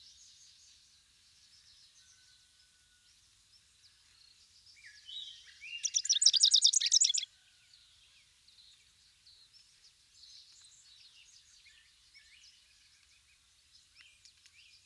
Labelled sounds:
Rufous-crowned Sparrow (Aimophila ruficeps)
- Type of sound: song